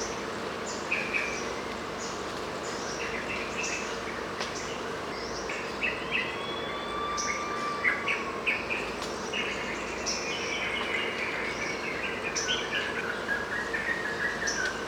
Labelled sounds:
Philippine Megapode (Megapodius cumingii)
- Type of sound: song